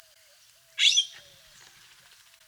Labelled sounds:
Woodhouse's Scrub Jay (Aphelocoma woodhouseii)
- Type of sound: call
- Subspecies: sumichrasti
- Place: Guadalupe Hidalgo, San Lorenzo Cacaotepec, Oaxaca, Mexico
- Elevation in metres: 1600
- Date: 2022-01-04 09:30